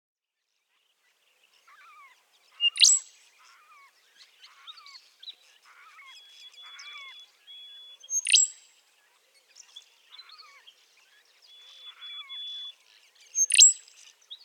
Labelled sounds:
Rufous Songlark (Cincloramphus mathewsi)
- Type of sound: call, song
- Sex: male
- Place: White Cliffs, Central Darling Shire Council, New South Wales, Australia
- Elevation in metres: 160
- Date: 2020-08-24 08:30